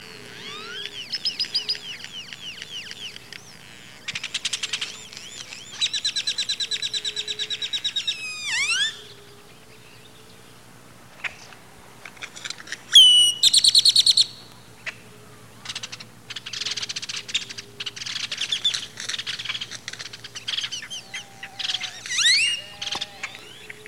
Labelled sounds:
Great-tailed Grackle (Quiscalus mexicanus)
- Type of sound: song
- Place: Presa Morelos, Tamaulipas, Mexico
- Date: 2000-06-07 12:00
- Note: ID certainty 100%. (Archiv. tape 104 side B track 55 seq. A)